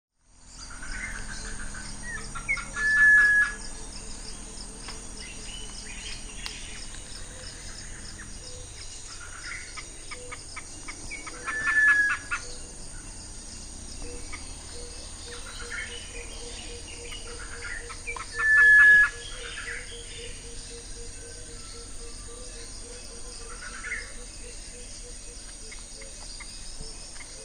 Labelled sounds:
Brown Illadopsis (Illadopsis fulvescens)
- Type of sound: song
- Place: Ebekawopa (Abrafo)--"stingless bee center" forest patch, Ghana
- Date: 2022-03-28 07:00